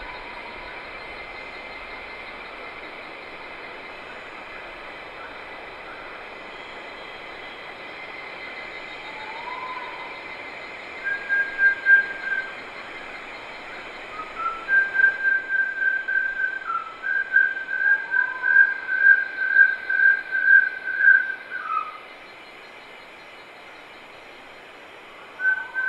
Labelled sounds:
Green-legged Partridge (Tropicoperdix chloropus)
- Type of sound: song